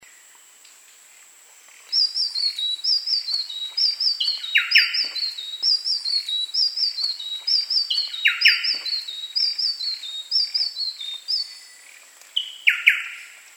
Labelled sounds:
Tropical Gnatcatcher (Polioptila plumbea)
- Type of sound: call, song
- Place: Ihlas Anavilhanas, Rio Negro, State of Amazonas, Brazil
- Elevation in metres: 20
- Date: 2015-09-12 10:00
- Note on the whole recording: Song and calls (0:29) in response to playback from a bird (same as in XC286990) about 10m up at edge of small island beside blackwater channel amid flooded forested islands. Simultaneously recorded by Bret Whitney